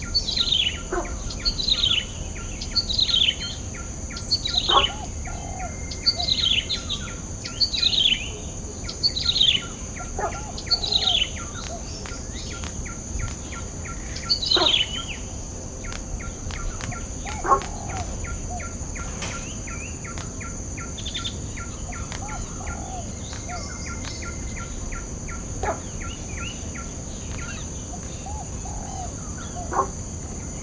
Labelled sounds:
Yellow-bellied Prinia (Prinia flaviventris)
- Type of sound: song
- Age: adult
- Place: Singapore Kranji Marshes, Singapore
- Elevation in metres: 0
- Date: 2021-04-25 08:00